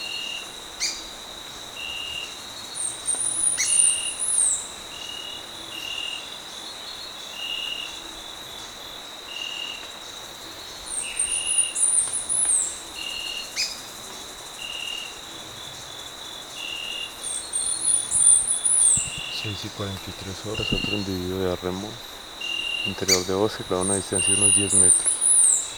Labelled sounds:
Chestnut-capped Brushfinch (Arremon brunneinucha)
- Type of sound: song